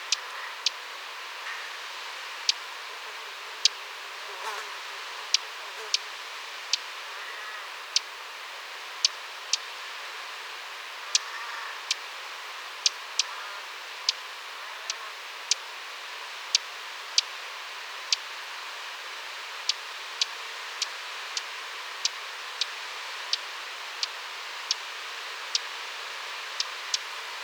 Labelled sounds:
Dusky Warbler (Phylloscopus fuscatus)
- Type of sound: call